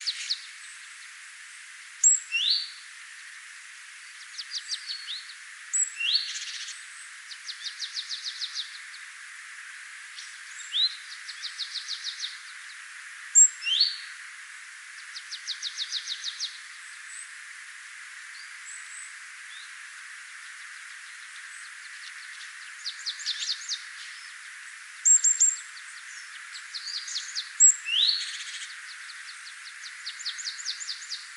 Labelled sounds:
Great Tit (Parus major)
- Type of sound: call
- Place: Augsburg, Siebentischwald, east of past Behringer Hof, Germany
- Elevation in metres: 500
- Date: 2013-12-28 09:00